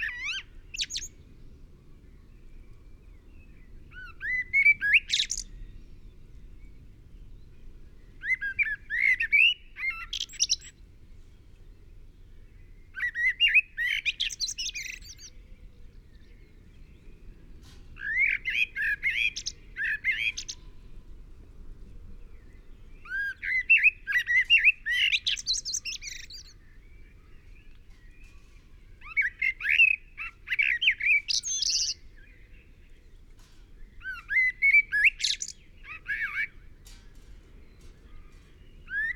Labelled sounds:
Common Blackbird (Turdus merula)
- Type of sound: song